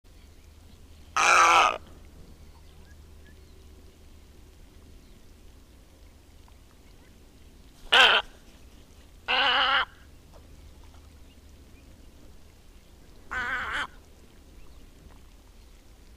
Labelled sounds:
Little Egret (Egretta garzetta)
- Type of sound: call
- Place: salinas de bonanza, sanlúcar de barrameda, cádiz, andalucía, Spain
- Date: 2016-06-18